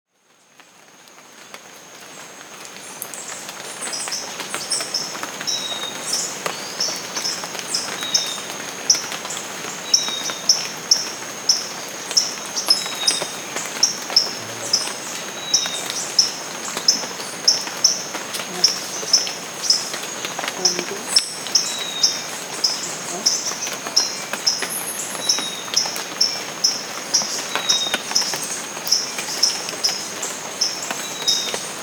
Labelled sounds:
Buff-rumped Warbler (Myiothlypis fulvicauda)
- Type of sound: song
- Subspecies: semicervina
- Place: Anchicayá Nature Camp, Colombia
- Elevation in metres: 850
- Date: 2019-04-01 06:00